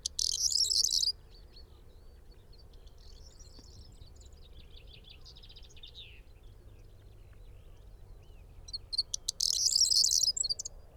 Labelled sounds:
Corn Bunting (Emberiza calandra)
- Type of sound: song